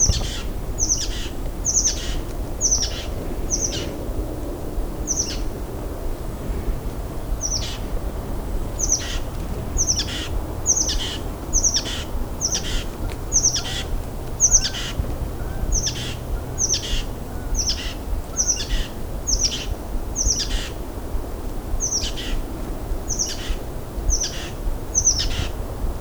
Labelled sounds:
Oak Titmouse (Baeolophus inornatus)
- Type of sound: call
- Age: adult
- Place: Sierra Nevada (near North Auburn), Placer County, California, United States
- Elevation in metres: 500
- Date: 2021-12-08 09:00
- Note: Recorder at the interface of dense oaks and a small grassy meadow. The unseen bird was at mid level in the oaks. Recording was amplified